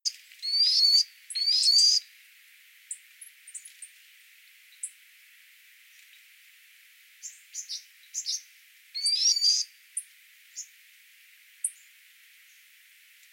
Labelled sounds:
White-banded Tyrannulet (Mecocerculus stictopterus)
- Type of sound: call
- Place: Cajamarca, Tolima, Colombia
- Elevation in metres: 2900
- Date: 2013-03-23 16:40
- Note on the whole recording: Ref OHM 423